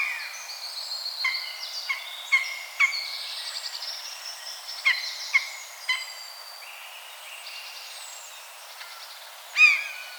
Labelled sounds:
Northern Goshawk (Accipiter gentilis)